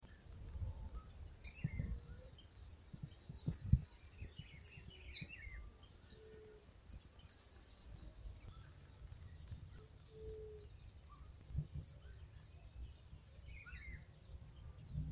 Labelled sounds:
Glittering-bellied Emerald (Chlorostilbon lucidus)
- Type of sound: song
- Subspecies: berlepschi
- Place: Villaguay Department, Entre Rios, Argentina
- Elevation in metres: 40
- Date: 2018-06-28 10:00